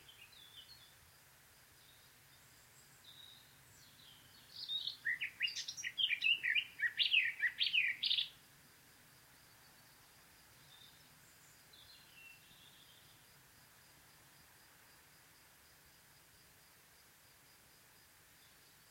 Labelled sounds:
Garden Warbler (Sylvia borin)
- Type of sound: song